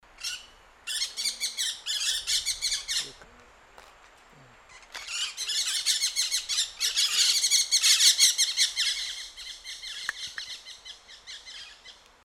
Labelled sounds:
Painted Parakeet (Pyrrhura picta)
- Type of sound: call
- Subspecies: eisenmanni
- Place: Flores, Azuero, Panama
- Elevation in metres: 150
- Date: 2011-06-21
- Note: Considered by most to be a separate species, Azuero Parakeet, Pyrrhura Eisenmanni